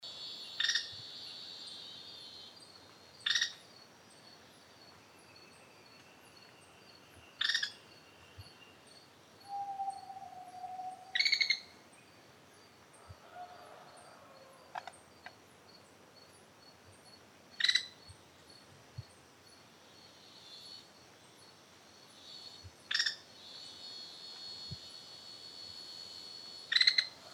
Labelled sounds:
Eye-ringed Tody-Tyrant (Hemitriccus orbitatus)
- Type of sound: song
- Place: Rio Preto, Itanhaém, São Paulo, Brazil
- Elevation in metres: 20
- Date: 2016-12-21 10:00